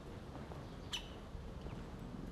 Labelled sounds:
Syrian Woodpecker (Dendrocopos syriacus)
- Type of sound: call
- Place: Veselyanka, Zaporiz'kyi district, Zaporizhia Oblast, Ukraine
- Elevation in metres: 40
- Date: 2023-10-22 11:00